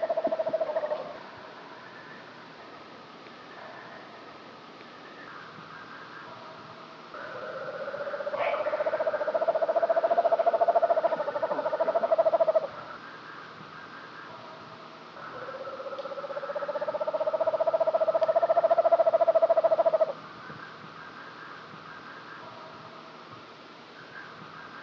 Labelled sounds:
Long-tufted Screech Owl (Megascops sanctaecatarinae)
- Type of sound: song